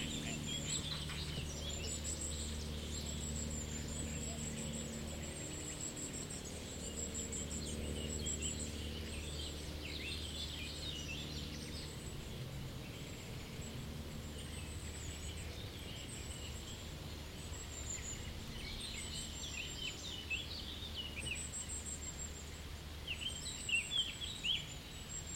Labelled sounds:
Long-tailed Tit (Aegithalos caudatus)